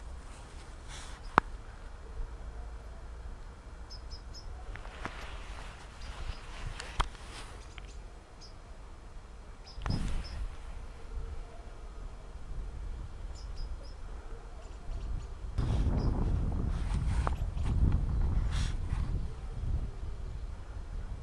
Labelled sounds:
Great Tit (Parus major)
- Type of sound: alarm call, call
- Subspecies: major
- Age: adult
- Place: Tifanet. Fabryka ruchu. Bułka A. (near Kęty), Powiat oświęcimski, Małopolskie, Poland
- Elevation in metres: 280
- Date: 2022-01-14 12:15
- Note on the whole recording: in a feeder